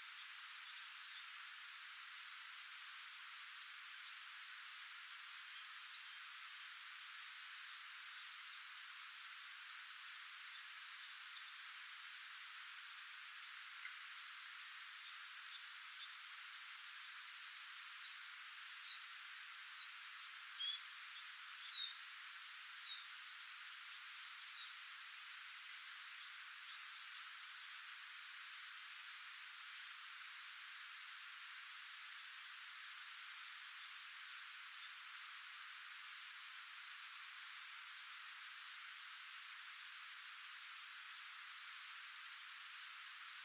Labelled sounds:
Goldcrest (Regulus regulus)